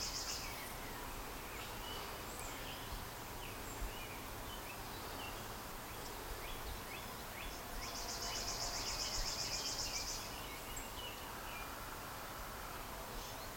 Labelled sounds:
Chipping Sparrow (Spizella passerina)
- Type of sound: song